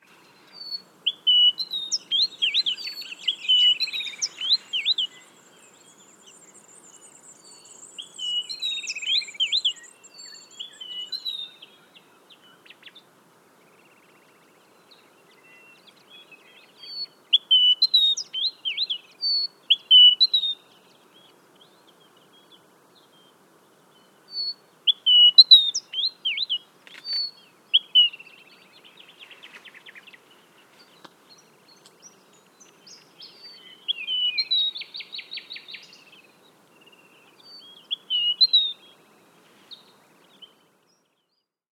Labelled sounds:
Western Bristlebird (Dasyornis longirostris)
- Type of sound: song
- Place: Arpenteur Nature Reserve, Cheynes Beach, Western Australia, Australia
- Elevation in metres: 30
- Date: 2017-07-27 07:30